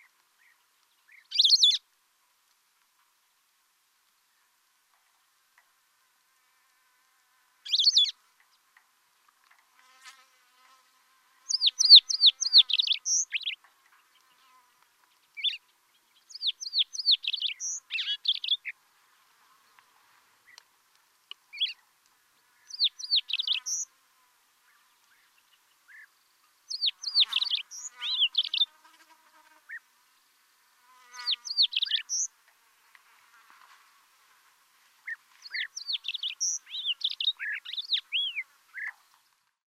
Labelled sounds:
White-throated Canary (Crithagra albogularis)